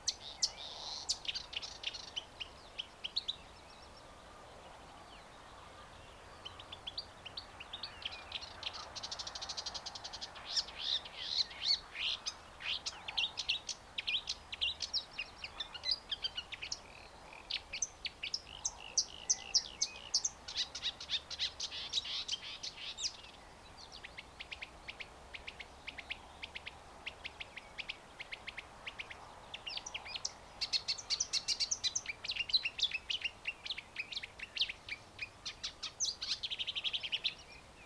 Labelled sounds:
Marsh Warbler (Acrocephalus palustris)
- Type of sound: song